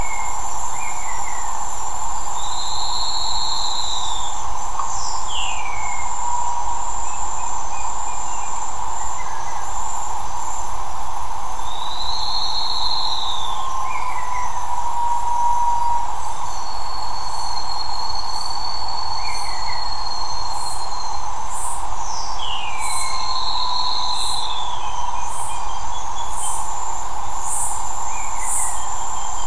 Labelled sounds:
Black Tinamou (Tinamus osgoodi)
- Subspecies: hershkovitzi
- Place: Cabaña Kawari, Reserva La Cristalina, Colombia
- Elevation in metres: 700
- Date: 2019-05-04 05:36
- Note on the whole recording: Grabado con sound meter